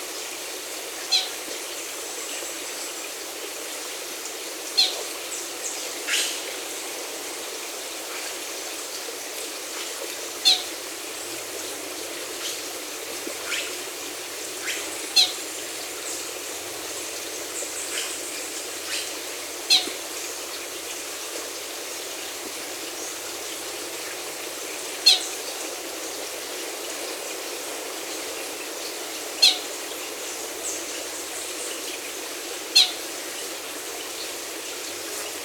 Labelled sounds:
Kinglet Manakin (Machaeropterus regulus)
- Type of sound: song
- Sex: male
- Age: adult
- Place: Córrego da Luz, Casimiro de Abreu, Rio de Janeiro, Brazil
- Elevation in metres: 160
- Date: 2023-06-11 09:00